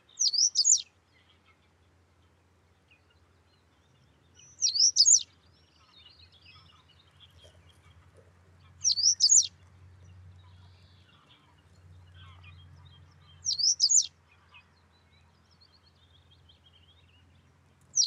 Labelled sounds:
Citrine Wagtail (Motacilla citreola)
- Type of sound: song